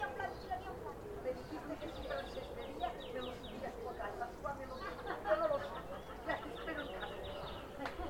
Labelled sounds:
European Greenfinch (Chloris chloris)
- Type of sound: call
- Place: Tarragonès (near Cambrils), Tarragona, Catalunya, Spain
- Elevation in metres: 30
- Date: 2020-06-14 19:00